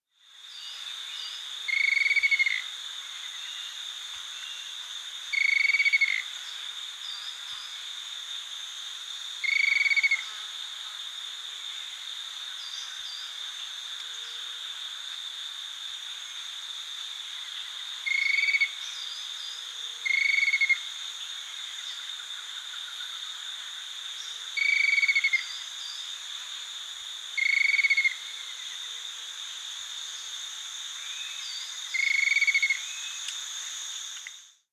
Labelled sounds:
White-bellied Pygmy Tyrant (Myiornis albiventris)
- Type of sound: ID certainty 100%. (Archiv. tape 525 side A track 60 seq. A)